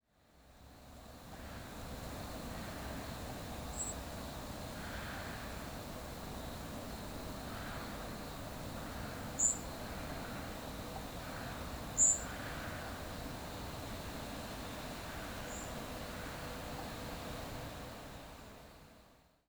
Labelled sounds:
Japanese Thrush (Turdus cardis)
- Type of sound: call, nocturnal flight call
- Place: Tianlin Community, Shanghai, China
- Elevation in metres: 10
- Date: 2022-10-17 04:32